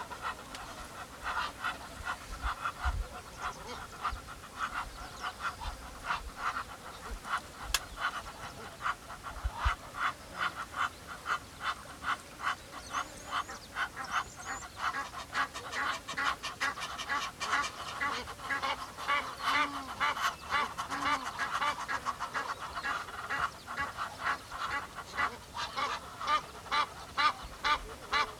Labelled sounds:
Egyptian Goose (Alopochen aegyptiaca)
- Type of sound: call
- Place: Kitirua Conservancy, Amboseli, Kajiado County, Kenya
- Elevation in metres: 1100
- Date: 2023-05-16 10:05
- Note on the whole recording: Small flock of geese on seasonal pond in dry thorn country. Recording amplified using Audacity